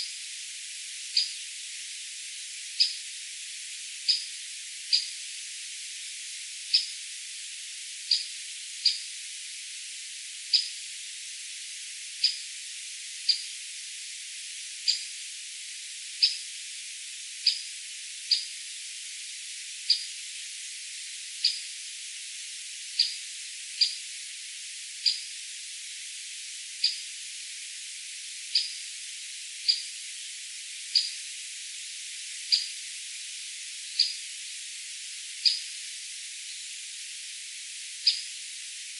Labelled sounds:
Great Spotted Woodpecker (Dendrocopos major)
- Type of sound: alarm call